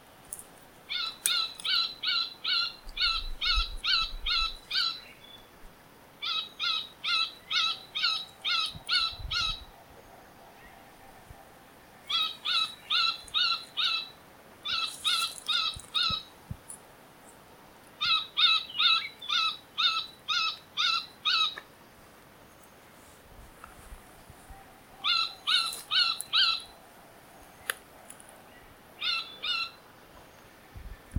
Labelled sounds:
Shelley's Greenbul (Arizelocichla masukuensis)
- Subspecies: roehli
- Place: Ukami Forest, Udzungwa Mts, Iringa Region, Tanzania
- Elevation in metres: 1650
- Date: 2015-09-15 11:00
- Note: typical call. Very consistent vocalisations from Greenbuls here